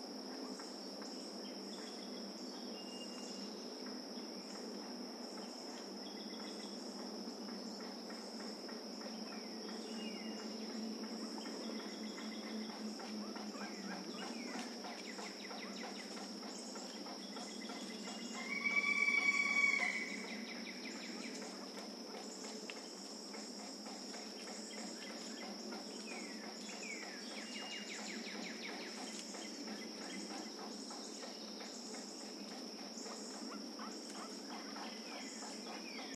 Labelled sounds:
Pileated Woodpecker (Dryocopus pileatus)
- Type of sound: call